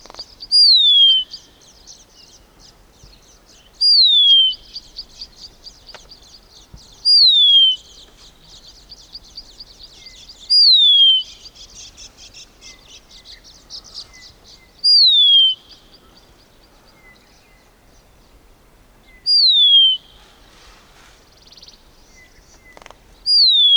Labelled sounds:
Rufous-naped Lark (Mirafra africana)
- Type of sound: call